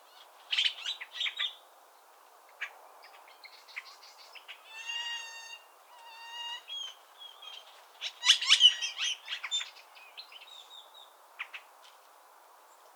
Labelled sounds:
Great-tailed Grackle (Quiscalus mexicanus)